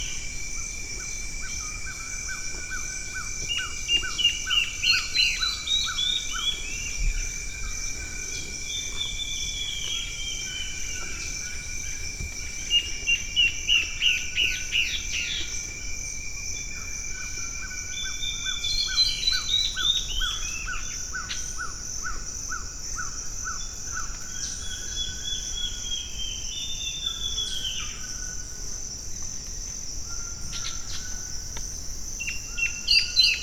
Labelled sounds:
Southern Chestnut-tailed Antbird (Sciaphylax hemimelaena)
- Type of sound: song
- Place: CICRA, PE, Peru
- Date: 2007-12-13 08:20
- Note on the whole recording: track T1689. Habitat: Terra firme. Weather: ?. Distance to observer: 5m. Id-ed by: Sight. Sex of main vocalizer: MF. Number vocalizing: 2